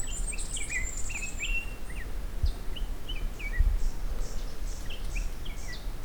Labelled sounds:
Black-backed Grosbeak (Pheucticus aureoventris)
- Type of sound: song
- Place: Tocancipá, Cundinamarca, Colombia
- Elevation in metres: 2800
- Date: 2020-04-19 17:30